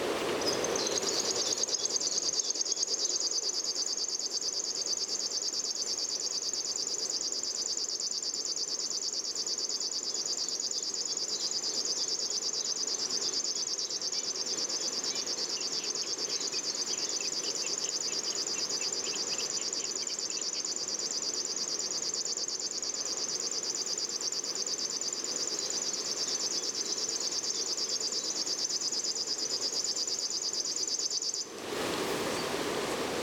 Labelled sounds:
River Warbler (Locustella fluviatilis)
- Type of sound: song
- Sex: male
- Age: adult
- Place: Fussingø off-lead dog park (near Randers), Randers Municipality, Central Denmark Region, Denmark
- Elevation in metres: 20
- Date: 2022-05-25 14:30